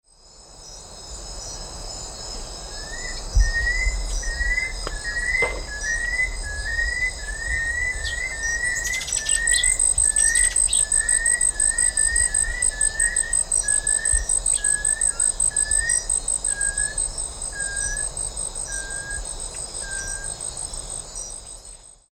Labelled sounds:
Uniform Crake (Amaurolimnas concolor)
- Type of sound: duet
- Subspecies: guatemalensis
- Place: Esmeraldas: Playa de Oro, village and vicinity, Río Santiago, Ecuador
- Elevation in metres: 60
- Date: 1996-10-03